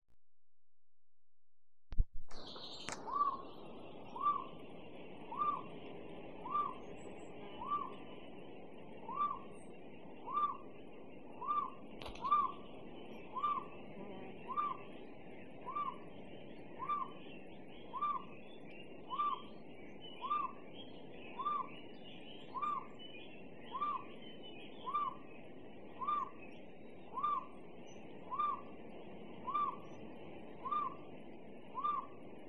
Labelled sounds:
Buff-fronted Quail-Dove (Zentrygon costaricensis)
- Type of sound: song
- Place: Fortuna Forest Reserve, Chiriquí, Panama
- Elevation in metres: 1400
- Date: 2011-04-02 11:30
- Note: Upper Tropical Montane Evergreen Forest. Calling from ground